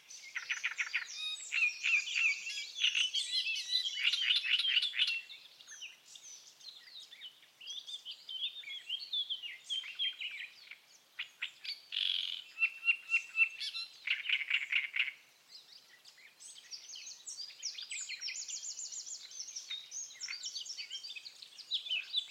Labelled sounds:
Great Reed Warbler (Acrocephalus arundinaceus)
- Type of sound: song